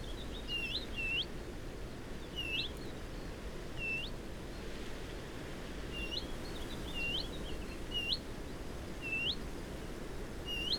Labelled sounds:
Willow Warbler (Phylloscopus trochilus)
- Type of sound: call